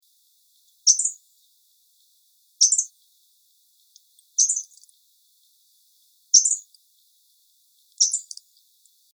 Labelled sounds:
Gansu Leaf Warbler (Phylloscopus kansuensis)
- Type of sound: call
- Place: Lianhuashan, Ganan, Gansu, China
- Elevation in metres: 3200
- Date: 2020-09-12 11:42